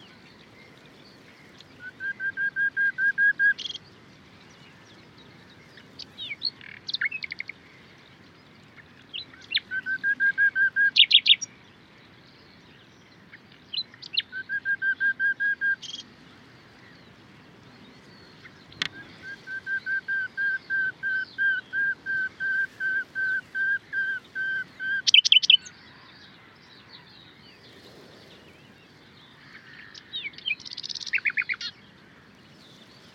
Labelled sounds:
Common Nightingale (Luscinia megarhynchos)
- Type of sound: song